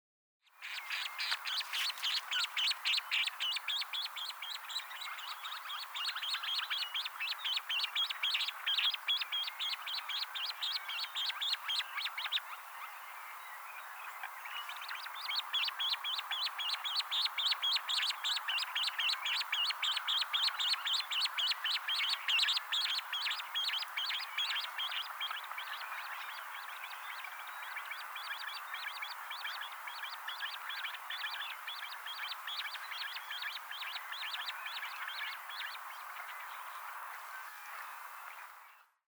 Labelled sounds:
Western Grebe (Aechmophorus occidentalis)
- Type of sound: begging call
- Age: juvenile
- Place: Finney Lake, Calipatria, Imperial County, California, United States
- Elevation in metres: -50
- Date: 2013-03-13 12:18
- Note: Over 1/2 full grown juvenile. Only saw adult Western Grebes (no Clark's Grebes in area) nearby. Presumed begging juvenile call